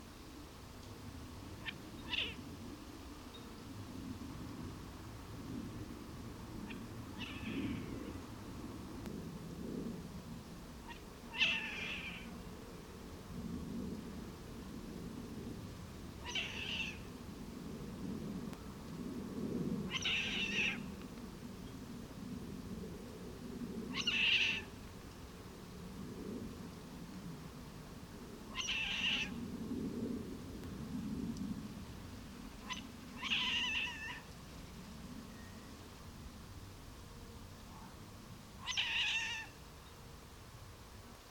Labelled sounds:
Long-eared Owl (Asio otus)
- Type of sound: nocturnal flight call
- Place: Helgoland, Germany
- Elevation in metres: 10
- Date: 2021-11-04 00:00